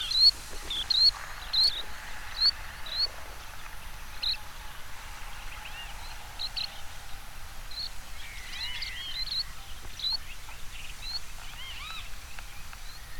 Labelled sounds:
Least Sandpiper (Calidris minutilla)
- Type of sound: call
- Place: Teotitlan, Oaxaca, Mexico
- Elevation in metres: 1500
- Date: 2001-03-21 11:00
- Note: ID certainty 100%. (Archiv. tape 126 side A track 12 seq. A)